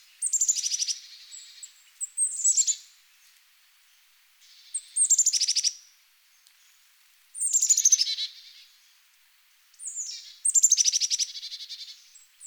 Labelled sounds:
Carolina Chickadee (Poecile carolinensis)
- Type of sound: call
- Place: Sewanee, Franklin County, Tennessee, United States
- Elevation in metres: 580
- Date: 2007-05-12 18:55
- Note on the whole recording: Contact notes of loose foraging flock of 4 or 5 birds